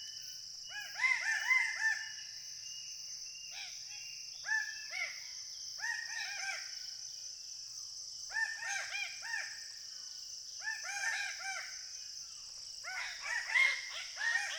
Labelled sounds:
Red Bird-of-paradise (Paradisaea rubra)
- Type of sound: song